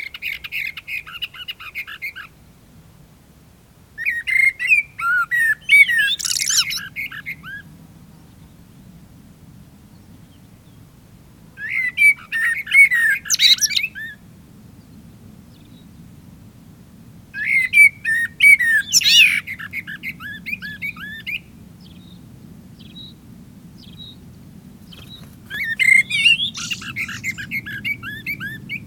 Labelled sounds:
Common Blackbird (Turdus merula)
- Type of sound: song